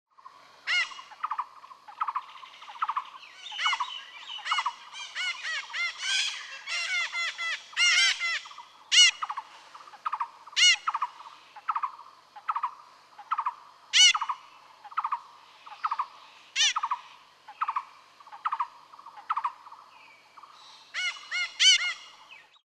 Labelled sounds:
Red-breasted Parakeet (Psittacula alexandri)
- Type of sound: call
- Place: Nameri Eco Camp, Assam, India
- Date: 2018-04-07 05:30